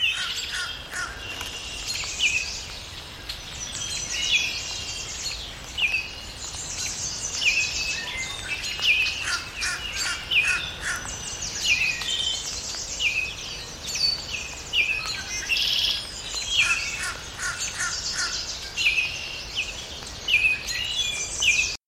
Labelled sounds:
Fish Crow (Corvus ossifragus)
- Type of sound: call
- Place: Leamington, Essex County, Ontario, Canada
- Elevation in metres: 170
- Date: 2015-05-12 8:27
- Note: Perched, calling in the canopy. This local rarity was seen and heard a number of times in the vicinity throughout the day by us and many others